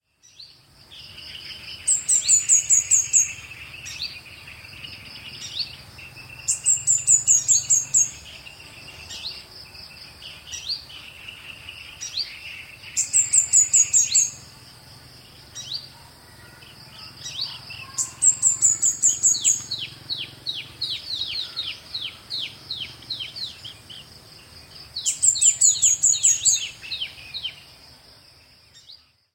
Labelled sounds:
Orange-bellied Flowerpecker (Dicaeum trigonostigma)
- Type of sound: song
- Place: Tambon Khao Khram, Amphoe Mueang Krabi, Chang Wat Krabi, Thailand
- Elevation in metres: 20
- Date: 2009-01-04 07:00